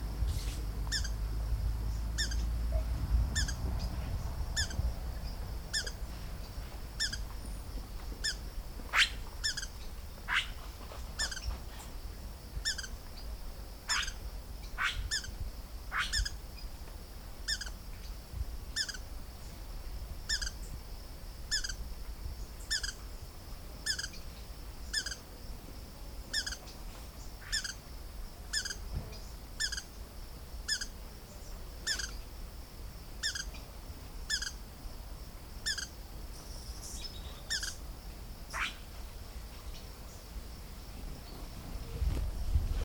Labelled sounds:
Brazilian Ruby (Clytolaema rubricauda)
- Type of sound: song